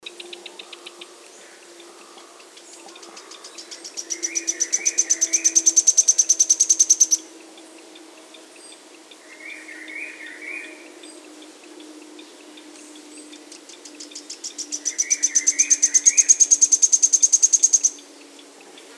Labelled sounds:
Sharp-tailed Streamcreeper (Lochmias nematura)
- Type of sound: song
- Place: Parque Estadual Mata dos Godoy, Londrina - PR, Brazil
- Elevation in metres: 650
- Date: 2014-10-15 11:21